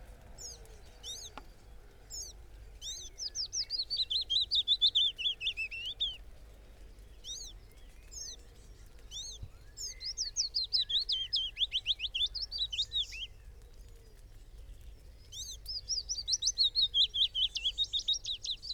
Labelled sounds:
Willow Warbler (Phylloscopus trochilus)